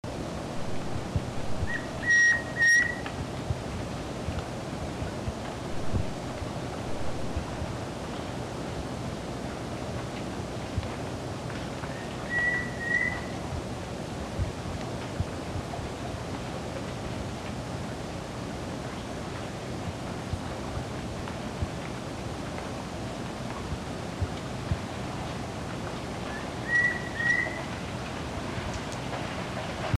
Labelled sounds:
Yellow-breasted Antpitta (Grallaria flavotincta)
- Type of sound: song
- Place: Munchique National Park, Colombia
- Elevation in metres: 2875
- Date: 2007-03-05 06:20